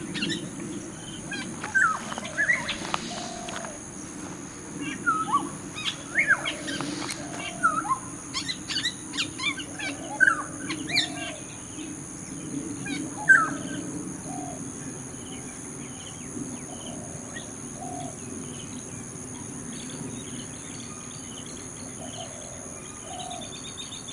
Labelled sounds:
Black-hooded Oriole (Oriolus xanthornus)
- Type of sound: call